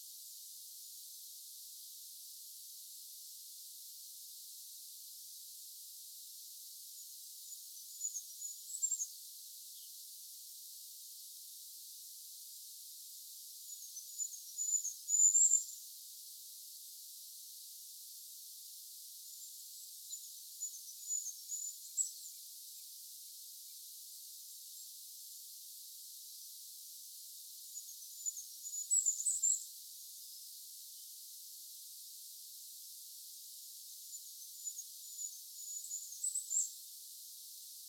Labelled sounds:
Goldcrest (Regulus regulus)